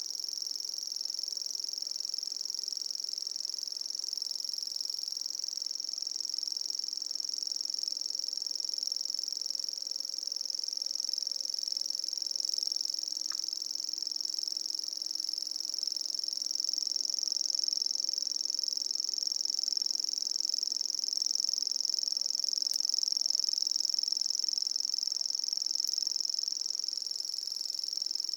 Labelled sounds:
Common Grasshopper Warbler (Locustella naevia)
- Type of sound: song